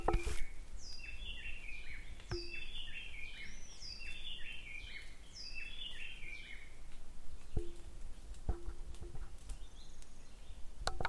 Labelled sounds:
Grey-breasted Wood Wren (Henicorhina leucophrys)
- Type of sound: song
- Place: Santa Rosa de Osos, Antioquia, Colombia
- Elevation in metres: 2700
- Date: 2016-04-14 09:30